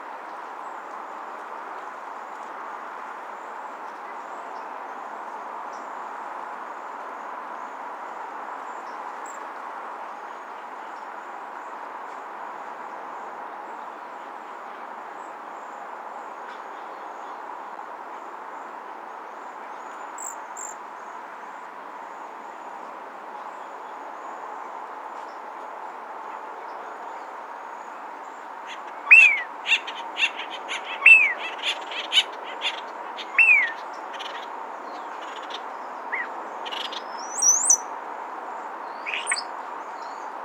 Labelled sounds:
Common Starling (Sturnus vulgaris)